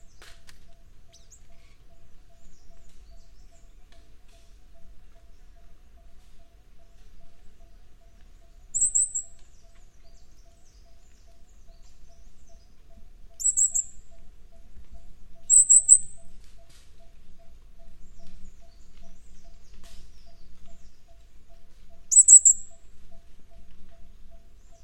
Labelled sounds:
Vernal Hanging Parrot (Loriculus vernalis)
- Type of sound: call
- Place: Khotigao, Uttara Kannada, Goa, India
- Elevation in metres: 110
- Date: 2009-02-26 08:30